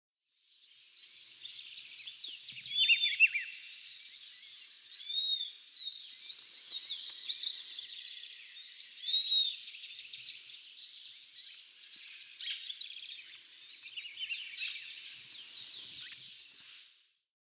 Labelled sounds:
Brown-capped Whitestart (Myioborus brunniceps)
- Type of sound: song
- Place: Santa Laura pass, Salta, Argentina
- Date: 2013-10-16 06:00